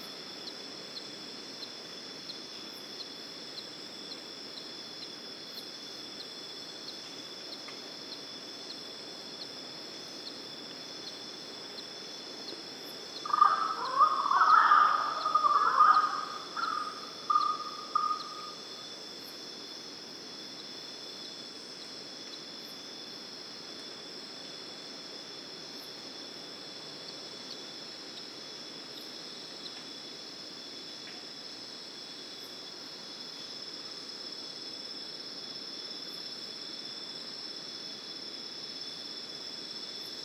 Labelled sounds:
Orange-footed Scrubfowl (Megapodius reinwardt)
- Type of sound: song